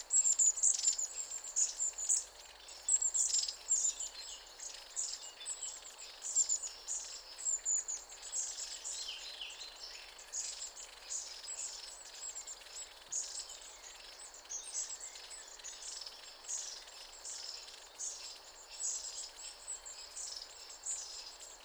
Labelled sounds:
Long-tailed Tit (Aegithalos caudatus)
- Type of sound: call